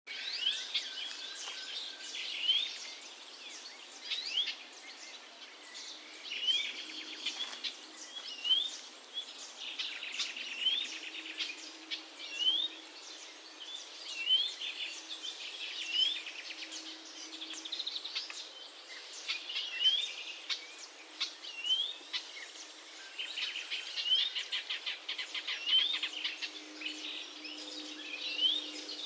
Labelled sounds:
Western Olivaceous Warbler (Iduna opaca)
- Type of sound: call
- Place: corredor verde del guadiamar, sevilla, andalucía, Spain
- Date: 2015-05-29